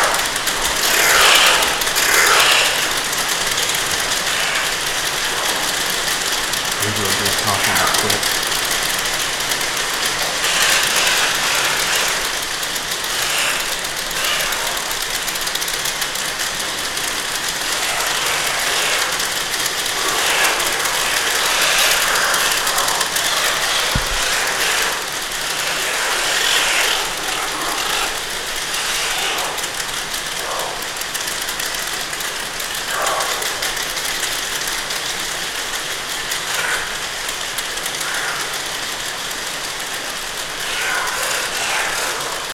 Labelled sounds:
Oilbird (Steatornis caripensis)